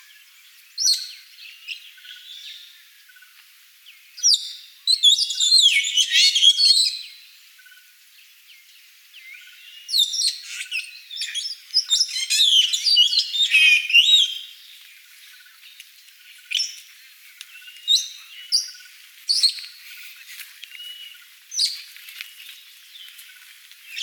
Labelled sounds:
Yellow-fronted Parrot (Poicephalus flavifrons)
- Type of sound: call